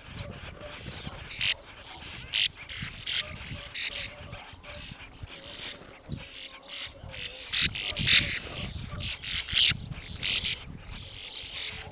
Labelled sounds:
Sand Martin (Riparia riparia)
- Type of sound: flight call